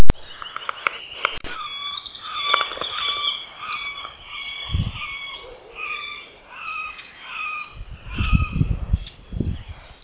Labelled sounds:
Middle Spotted Woodpecker (Dendrocoptes medius)
- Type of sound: song
- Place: Montepiano (MT), Italy
- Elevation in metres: 920
- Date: 2010-03-31 07:20